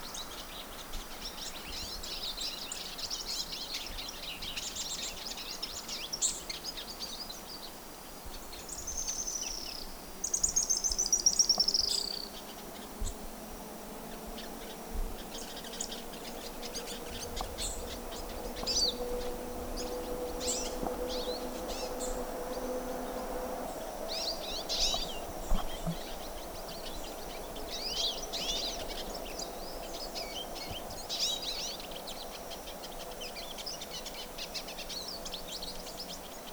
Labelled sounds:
Hooded Siskin (Spinus magellanicus)
- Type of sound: song